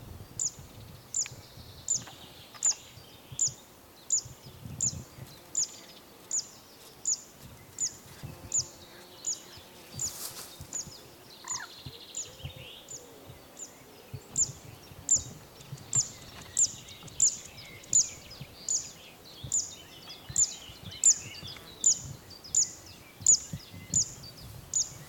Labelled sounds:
Zitting Cisticola (Cisticola juncidis)
- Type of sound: song
- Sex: male
- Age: adult
- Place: La Selle-Craonnaise, Mayenne, Pays de la Loire, France
- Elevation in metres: 50
- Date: 2021-07-09 17:00